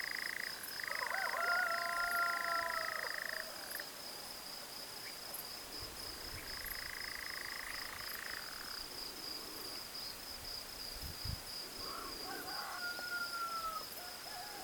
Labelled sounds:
European Nightjar (Caprimulgus europaeus)